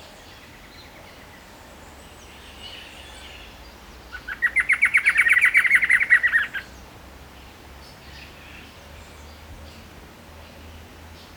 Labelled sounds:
Large-billed Antwren (Herpsilochmus longirostris)
- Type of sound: song